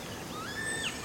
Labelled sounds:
Western Marsh Harrier (Circus aeruginosus)
- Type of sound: song
- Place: Treigny-Perreuse-Sainte-Colombe, Yonne, Bourgogne-Franche-Comté, France
- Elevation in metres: 240
- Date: 2020-09-19 08:30